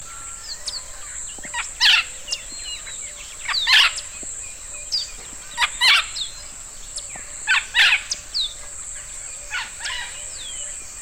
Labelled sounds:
Chestnut-fronted Macaw (Ara severus)
- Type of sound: call
- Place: Rio Sarare/Rio Burguita, Apure, Venezuela
- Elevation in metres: 0
- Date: 1996-12-29 07:00
- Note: ID certainty 100%. (Archiv. tape 51 side A track 38 seq. B)